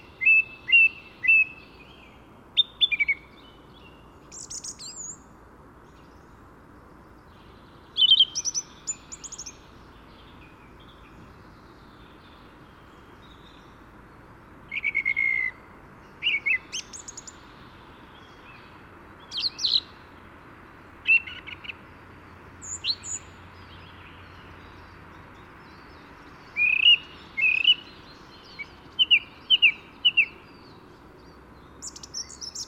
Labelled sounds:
Song Thrush (Turdus philomelos)
- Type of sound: song